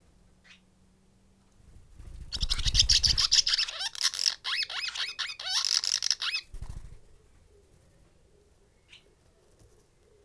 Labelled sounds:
Barn Swallow (Hirundo rustica)
- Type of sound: song
- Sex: female, male
- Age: adult
- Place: Hessay, York, England, United Kingdom
- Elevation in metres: 20
- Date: 2021-06-14 19:00
- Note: conversation/song phrase at nest during incubation; unprocessed; mic 30cm from nest